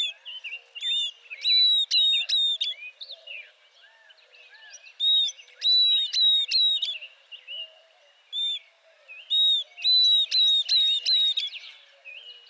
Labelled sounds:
Northern Beardless Tyrannulet (Camptostoma imberbe)
- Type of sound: dawn song